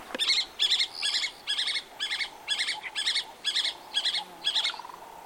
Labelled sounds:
Olive Woodpecker (Dendropicos griseocephalus)
- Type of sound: call
- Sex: male
- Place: Manyoni, Singida, Tanzania
- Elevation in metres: 1400
- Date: 2014-08-28 07:15
- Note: An unexpected sighting in this habitat (miombo Woodland). A wandering bird?